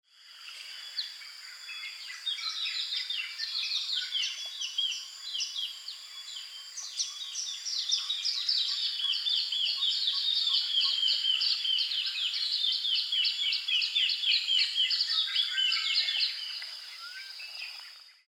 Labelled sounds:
White-chinned Prinia (Schistolais leucopogon)
- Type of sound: song
- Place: The Neck, Bwindi NP, Kinkiizi, Kanungu, Western Region, Uganda
- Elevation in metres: 1500
- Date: 2015-02-28 15:30